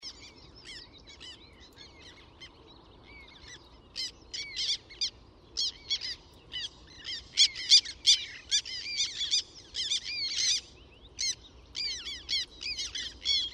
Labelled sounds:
Black Tern (Chlidonias niger)
- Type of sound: flight call
- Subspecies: niger
- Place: Herculesdammarna, Kristianstad Skåne län, Sweden
- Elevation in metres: 0
- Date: 2020-05-14 08:30
- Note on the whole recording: Calls from a flock of 18, feeding over ponds